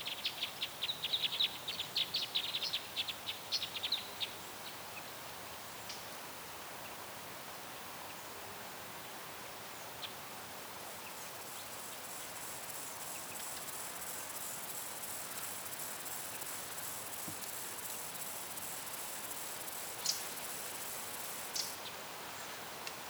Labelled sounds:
Red Crossbill (Loxia curvirostra)